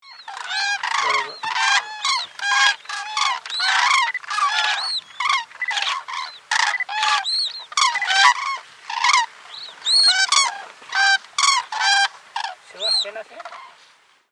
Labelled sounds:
Common Crane (Grus grus)
- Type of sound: call, flight call
- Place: Upardal, Ahmedabad, Gujarat, India
- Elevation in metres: 20
- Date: 2020-02-14 11:00